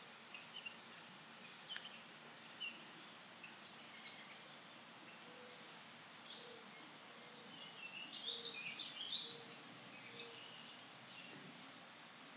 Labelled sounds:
American Redstart (Setophaga ruticilla)
- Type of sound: song
- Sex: male
- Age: adult
- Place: Geist Park, United States
- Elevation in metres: 240
- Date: 2019-07-05 09:30